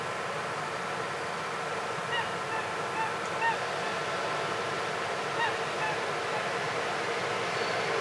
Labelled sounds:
Eurasian Coot (Fulica atra)
- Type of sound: nocturnal flight call
- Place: Montpellier, Hérault, Occitanie, France
- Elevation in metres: 40
- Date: 2023-03-21 22:19